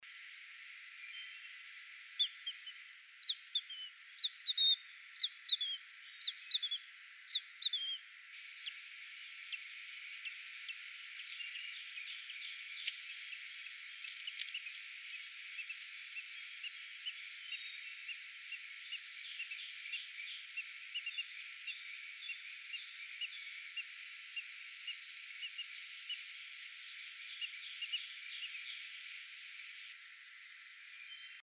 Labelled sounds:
Mississippi Kite (Ictinia mississippiensis)
- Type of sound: call
- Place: Oxford, Lafayette County, Mississippi, United States
- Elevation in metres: 130
- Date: 2016-05-13 17:00
- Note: Natural sound. Female vocalized "phee-ti-ti" call followed by the male's approach. Male immediately landed on on the female and engaged in copulation. Quieter calls continued throughout the copulatory encounter. The male then flew off and a few moments later returned and perched on a nearby branch. After this the birds preened and were silent for twenty minutes, the remaining duration of my observation. This was the second copulation I observed (see XC316337) and third approach of the male to the female (also XC316338). Light urban lawn adjoining a forest fragment with some large mixed oak-hickory trees. Edited in Adobe Audition. Butterworth high-pass filter, order 3, cutoff frequency 2kHz Fostex FR-2 digital recorder with Sennheiser microphone and Telinga pro 22" parabolic reflector